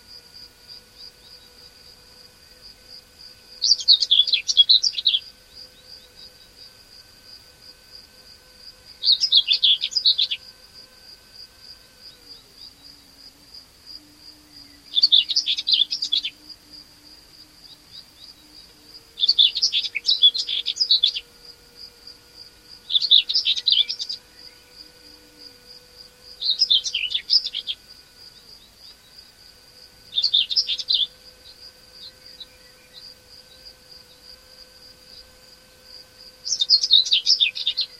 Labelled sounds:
Common Whitethroat (Curruca communis)
- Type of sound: song